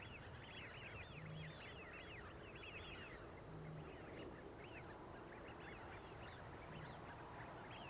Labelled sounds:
Common Starling (Sturnus vulgaris)
- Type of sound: call
- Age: adult
- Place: Gmina Osieczna (near Wojnowice), leszczyński, Wielkopolskie, Poland
- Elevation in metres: 70
- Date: 2021-03-24 18:17
- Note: Reed bed at Lake (57 ha). Recorder Zoom H1n. No edit. At least 1000 birds at nocturnal communal roosting. The same birds as on XC672410